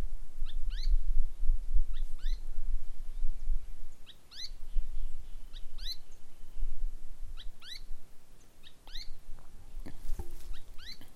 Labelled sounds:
Azara's Spinetail (Synallaxis azarae)
- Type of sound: call